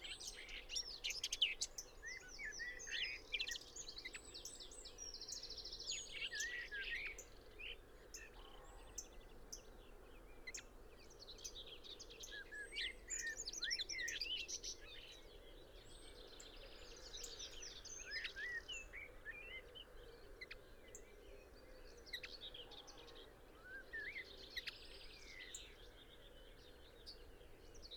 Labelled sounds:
Lesser Whitethroat (Curruca curruca)
- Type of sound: song